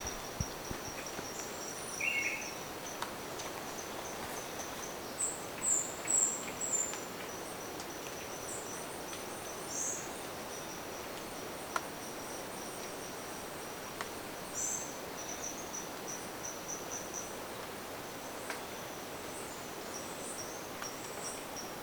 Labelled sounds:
Grey-breasted Wood Wren (Henicorhina leucophrys)
- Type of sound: call
- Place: Reserva Natural río Ñambí, Vereda el Barro, Altaquer, Barbacoas, Nariño., Colombia
- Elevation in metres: 1100
- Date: 2014-02-01 07:52
- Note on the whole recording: Distance: 15 m to mic. ID accurancy: 100%. Habitat: Understory of Low montane rain forest. Code: NAMBI _1610. TASCAM DR 100 MKII with Sennheiser ME 66